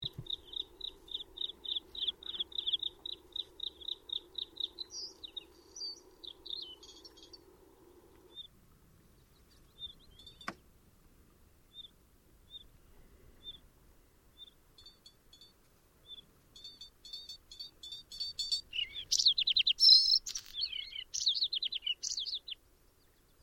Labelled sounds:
Bluethroat (Luscinia svecica)
- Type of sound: song
- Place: Roros - county of Sor Trondelag, Norway
- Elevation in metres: 750
- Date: 2012-05-27